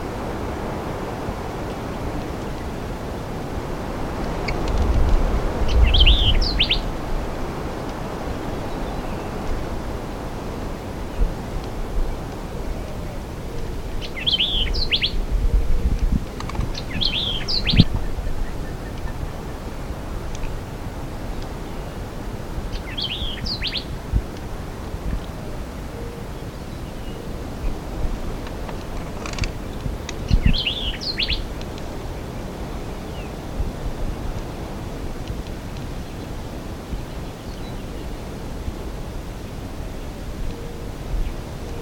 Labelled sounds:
White-eyed Vireo (Vireo griseus)
- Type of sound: song